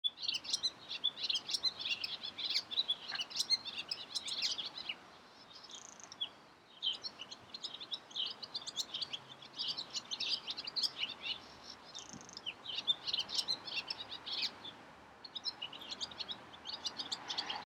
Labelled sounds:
Barn Swallow (Hirundo rustica)
- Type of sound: call, song
- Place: Minusio, Crocifisso (near Minusio), Locarno, Ticino, Switzerland
- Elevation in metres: 240
- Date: 2017-07-03 09:30